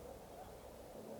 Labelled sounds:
Common Moorhen (Gallinula chloropus)
- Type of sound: nocturnal flight call
- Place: Saja and Nansa valleys (near Puente San Miguel), Cantabria, Cantabria, Spain
- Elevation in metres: 40
- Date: 2020-03-26 01:39
- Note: Two minutes later than the eurasian stone-curlew